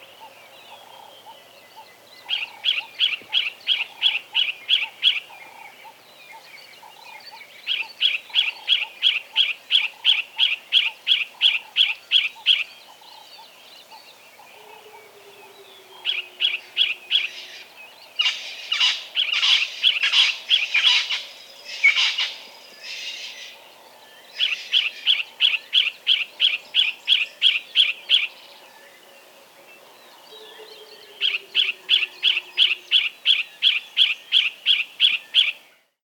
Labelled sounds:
Yellow-breasted Apalis (Apalis flavida)
- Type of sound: song